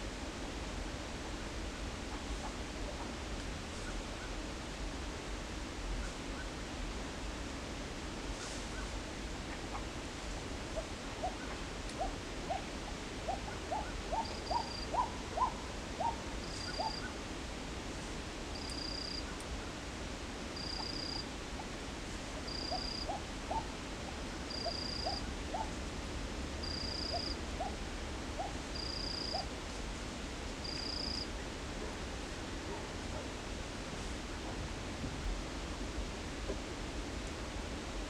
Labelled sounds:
Freckled Nightjar (Caprimulgus tristigma)
- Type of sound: song